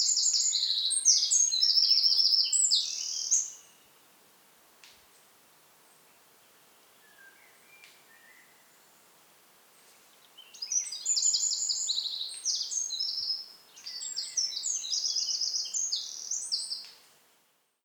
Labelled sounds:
Eurasian Wren (Troglodytes troglodytes)
- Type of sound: song